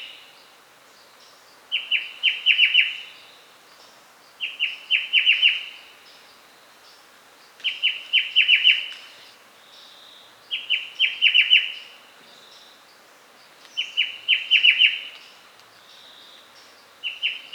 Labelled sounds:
Blyth's Shrike-babbler (Pteruthius aeralatus)
- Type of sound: song